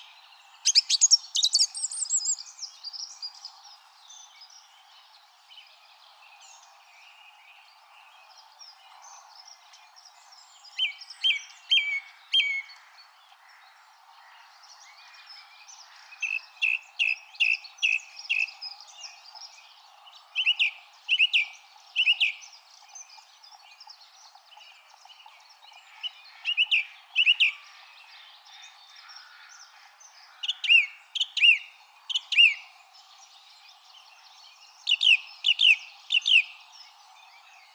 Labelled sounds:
Song Thrush (Turdus philomelos)
- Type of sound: song